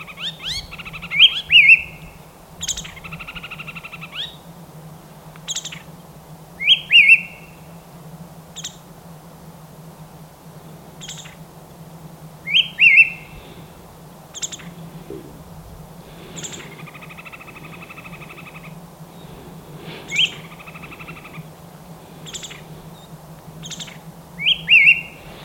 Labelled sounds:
White-whiskered Laughingthrush (Trochalopteron morrisonianum)
- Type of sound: song
- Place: Heping District, Taichung City, Taiwan
- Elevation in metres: 2000
- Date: 2019-01-17 12:00
- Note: The White-whiskered Laughingthrush used to be a popular caged bird in Taiwan as they were considered to have “beautiful singing” (Avifauna of Taiwan, 2nd edition). As the birds were friendly, I heard and recorded two types of vocalisation. This recroding is the first, a song, that Hsiao (2017) says is given by the male; sexes are phenotypically similar, so I presume Hsiao recognises this from breeding activity (there is a Taiwan reference on this but I am not able to locate it & possibly not read it: You Shuzheng, Yuan Xiaowei. 2000. Ecological study on the reproduction of the golden-winged white-browed eye in the Tataga area of Taiwan. China Forestry Monthly (33): 157-168). The song is a loud melodic whistle, described by Hsiao (2017) as “wo-piiyiuyiu” and by Brazil (2009) as “tsip pee pe wee”. It’s amazing how two completely different rendering of the same song can both sound appropriate. The song is repeated every 3 to 3.5 seconds and last ~ 1 second. It comprises 3 notes; the first given discretely while the next two are in rapid succession and merged. I understand this song as more of a loud contact call between the birds while foraging in a pair or group. The sonogram is fascinating (I am still poor at reading sonograms) but there is a lot more going on in the song than we can hear. Note that the recording starts with a bit of the second type of vocalization